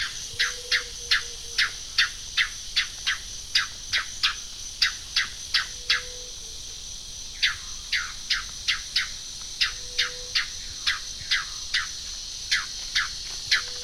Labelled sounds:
Coraya Wren (Pheugopedius coraya)
- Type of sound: call
- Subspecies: herberti
- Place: Carajás, Salobo area, Pará, Brazil
- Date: 2005-01-14 11:00
- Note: ID certainty 100%. (Archiv. tape 354 side A track 18 seq. B)